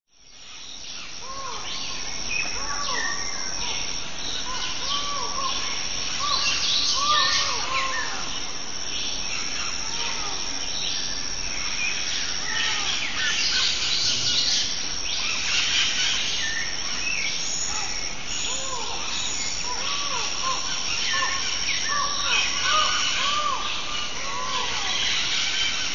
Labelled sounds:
Collared Forest Falcon (Micrastur semitorquatus)
- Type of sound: call
- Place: El Chocoyero, Ticuantepe, Managua, Nicaragua
- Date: 2003-06-13
- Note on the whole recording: tips tags Log in - Register Switch branch: AMERICAS - ASIA - AFRICA - EUROPE - AUSTRALASIA - WORLD XC323 :: Collared Forest Falcon (Micrastur semitorquatus) Recording data Recordist Jorgen Peter Kjeldsen Date 2003-06-13 Time ?:? CountryNicaragua Location El Chocoyero, Ticuantepe, Managua Longitude W86.14'36" Latitude N12.0'19" Elevation ? m BackgroundPacific Parakeet (Aratinga strenua) Play recording link to sound file embed this recording Recording quality (A is best, E is worst): A B C D E MP3 file properties Length 53.8 (s) Sampling rate 22050 (Hz) Bitrate of mp3 32000 (bps) Remarks by recordist Duet of calls Sound characteristics Typecall Volume both Speed both Pitch both Length 3-6(s) Number of notes 7-20 Variable no React Discuss this recording